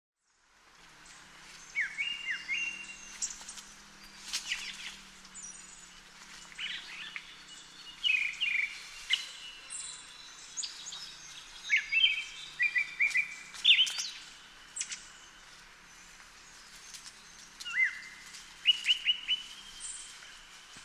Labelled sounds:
Black Thrush (Turdus infuscatus)
- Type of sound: song
- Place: Unión Reforma, San Marcos, Guatemala
- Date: 2024-02-13 17:00